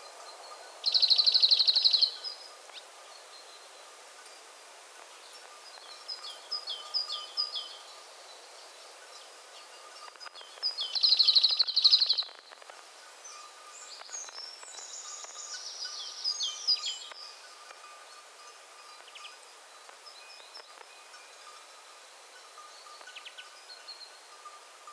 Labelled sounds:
Cirl Bunting (Emberiza cirlus)
- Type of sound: song